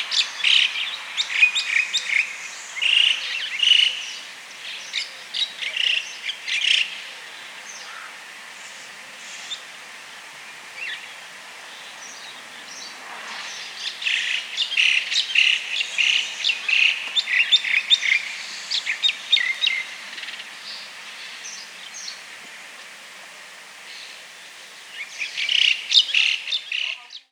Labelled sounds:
Common Myna (Acridotheres tristis)
- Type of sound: song